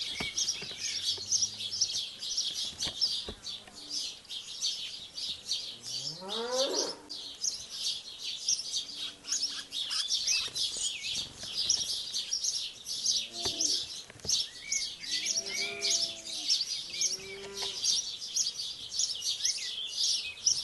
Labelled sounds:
House Sparrow (Passer domesticus)